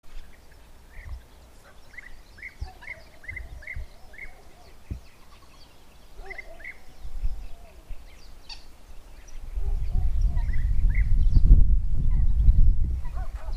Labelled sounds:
European Bee-eater (Merops apiaster)
- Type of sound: flight call
- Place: complejo endorráico de las cabezas de san juan, sevilla, andalucía, Spain
- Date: 2014-04-12